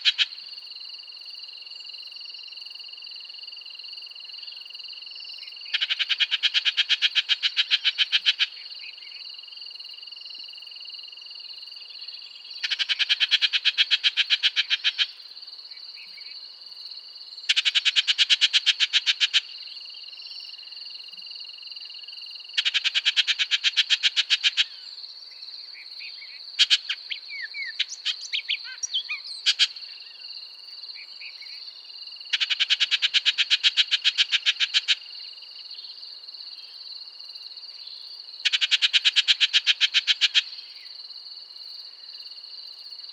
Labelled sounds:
Bullock's Oriole (Icterus bullockii)
- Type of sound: song